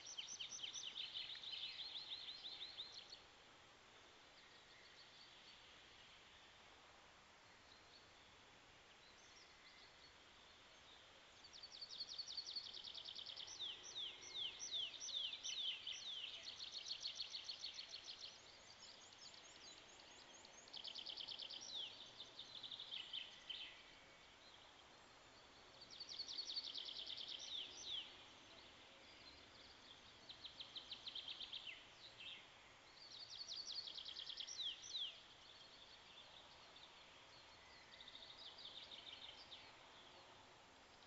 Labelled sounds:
Tree Pipit (Anthus trivialis)
- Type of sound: song